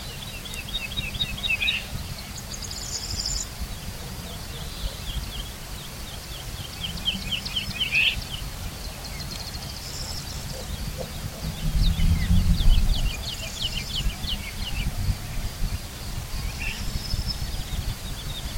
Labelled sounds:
Woodlark (Lullula arborea)
- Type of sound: song